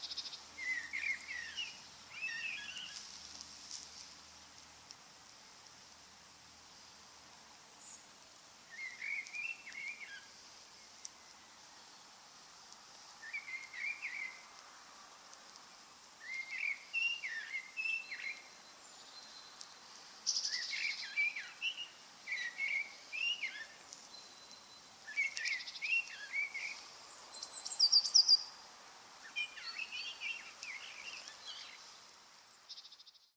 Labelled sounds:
Common Blackbird (Turdus merula)
- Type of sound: song